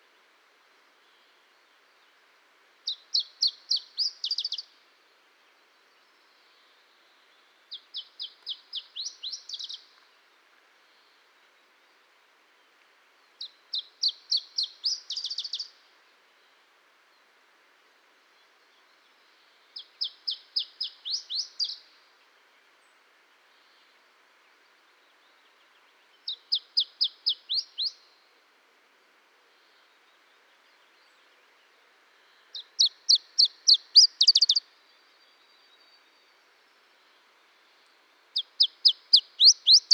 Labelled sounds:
Iberian Chiffchaff (Phylloscopus ibericus)
- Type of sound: song